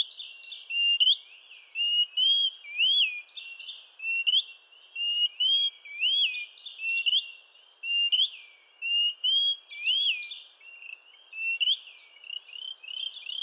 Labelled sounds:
Greater Pewee (Contopus pertinax)
- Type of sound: dawn song